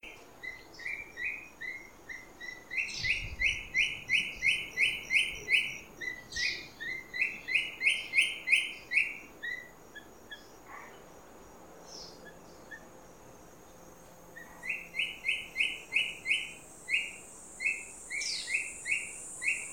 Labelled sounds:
Cocoa Woodcreeper (Xiphorhynchus susurrans)
- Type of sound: song
- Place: Bahía Drake, Provincia de Puntarenas, Costa Rica
- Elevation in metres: 20
- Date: 2020-01-21 09:00